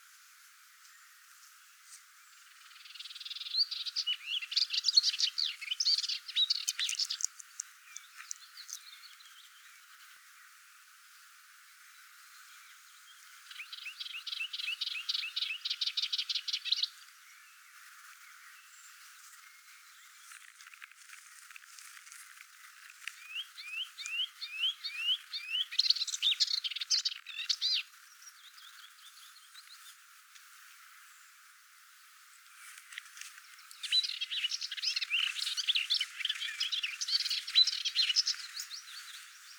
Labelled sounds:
Melodious Warbler (Hippolais polyglotta)
- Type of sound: song